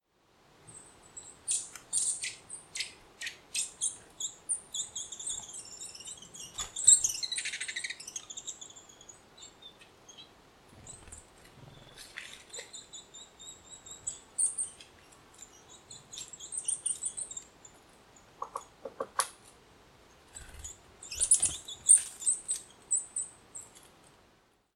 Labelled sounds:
Eurasian Nuthatch (Sitta europaea)
- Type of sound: call
- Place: Överrödå, Umeå, Västerbottens län, Sweden
- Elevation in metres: 280
- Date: 2020-08-07 16:00